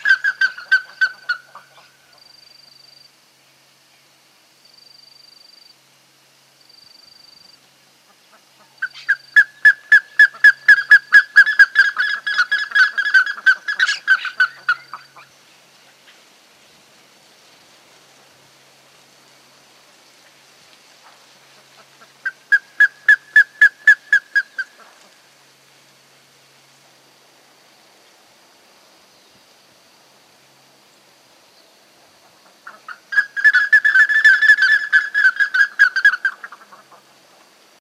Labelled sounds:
Plumbeous Ibis (Theristicus caerulescens)